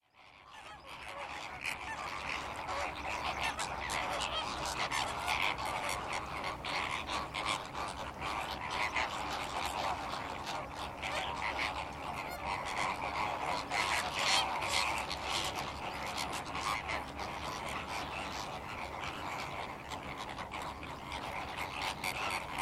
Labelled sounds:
Greater Flamingo (Phoenicopterus roseus)
- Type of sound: call
- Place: Al Wathba Wetland Reserve, United Arab Emirates
- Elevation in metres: 20
- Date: 2017-03-10 09:00
- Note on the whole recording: Flock feeding close to hide